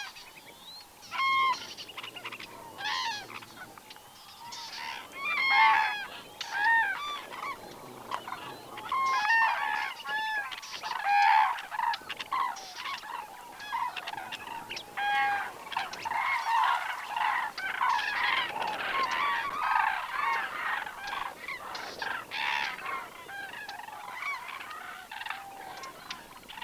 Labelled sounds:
Common Crane (Grus grus)
- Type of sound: call